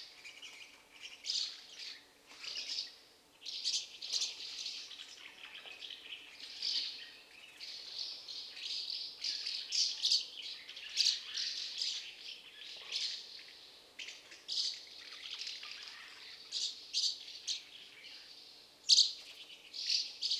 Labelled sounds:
Common House Martin (Delichon urbicum)
- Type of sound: flight call